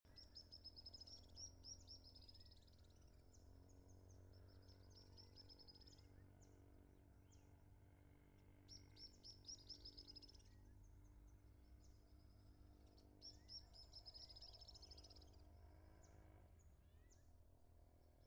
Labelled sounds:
Stripe-crowned Spinetail (Cranioleuca pyrrhophia)
- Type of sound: song
- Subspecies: striaticeps
- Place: W of Comarapa, Santa Cruz dept., Bolivia
- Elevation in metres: 2200
- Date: 2016-09-09 06:30